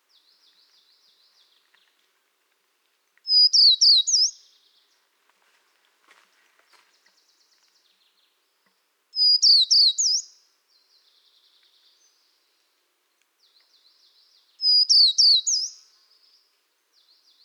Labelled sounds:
Tristram's Bunting (Emberiza tristrami)
- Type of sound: song